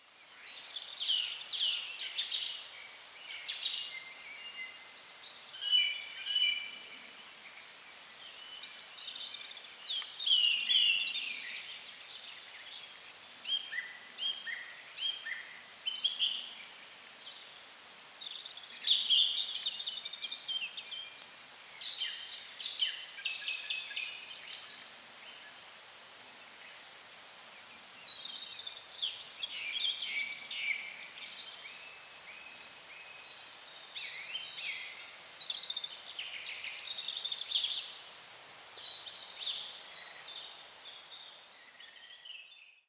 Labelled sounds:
Song Thrush (Turdus philomelos)
- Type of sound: song
- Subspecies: philomelos
- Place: Haut-Jura, Gex, Ain, France
- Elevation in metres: 1400
- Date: 2014-06-06 21:30
- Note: Several bird singing at dusk